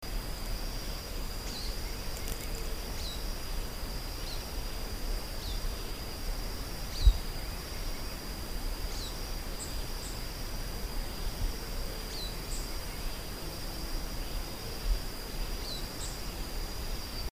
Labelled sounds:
Restinga Tyrannulet (Phylloscartes kronei)
- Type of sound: call
- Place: RPPN Prima Luna, Nova Trento, Santa Catarina, Brazil
- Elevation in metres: 350
- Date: 2009-12-21